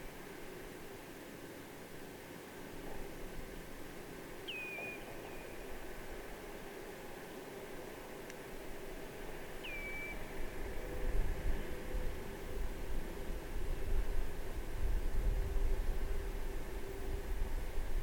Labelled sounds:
Common Redshank (Tringa totanus)
- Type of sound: nocturnal flight call